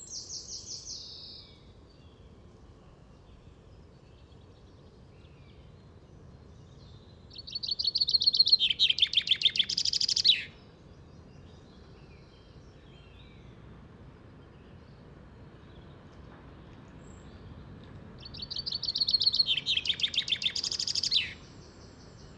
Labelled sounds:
Common Chaffinch (Fringilla coelebs)
- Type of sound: song